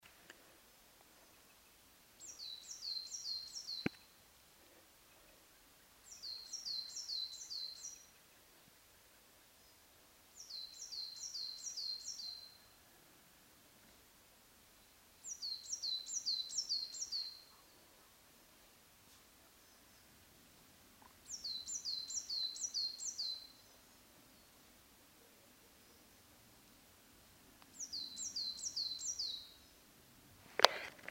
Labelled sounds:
Coal Tit (Periparus ater)
- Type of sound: song
- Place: Brinjeva gora, Ravne na Koroškem, Slovenia
- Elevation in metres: 650
- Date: 2016-02-07 13:00